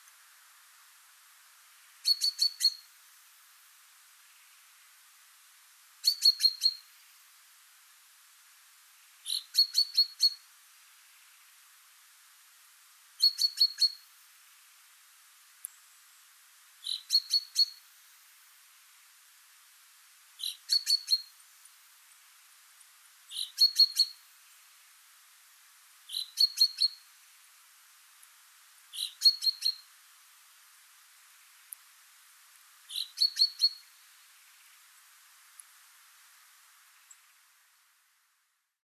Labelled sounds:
Common Chaffinch (Fringilla coelebs)
- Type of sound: call